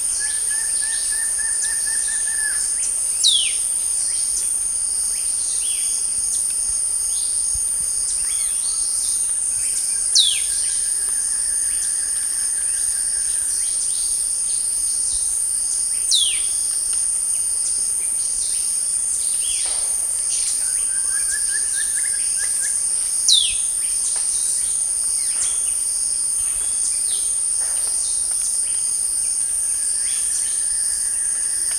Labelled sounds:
White-winged Shrike-Tanager (Lanio versicolor)
- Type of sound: call